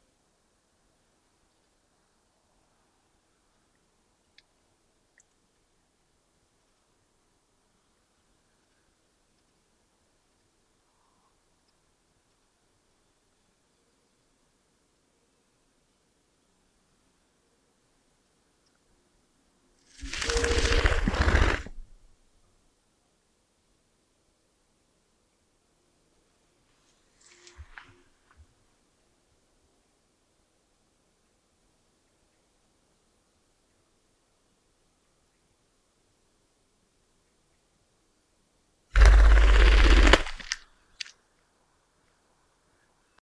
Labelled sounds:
Spruce Grouse (Canachites canadensis)
- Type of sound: display